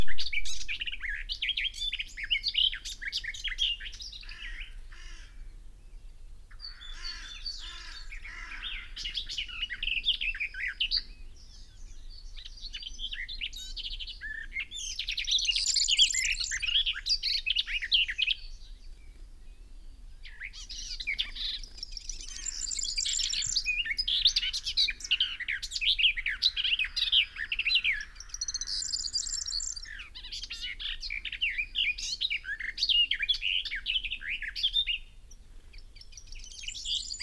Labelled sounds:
Garden Warbler (Sylvia borin)
- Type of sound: song
- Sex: male
- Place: Ryedale District (near Helperthorpe), North Yorkshire, England, United Kingdom
- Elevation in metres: 80
- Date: 2013-05-19 05:52